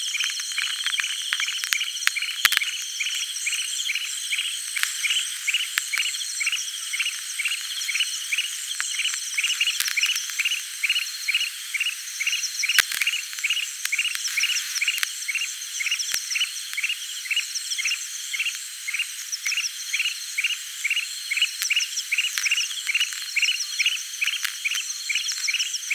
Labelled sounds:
Eurasian Stone-curlew (Burhinus oedicnemus)
- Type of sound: alarm call, call
- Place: Unguja Ukuu (western part of Jozani NP_rarely visited_includes birds from just outside the forest), Tanzania
- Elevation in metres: 16
- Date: 2021-01-23 05:50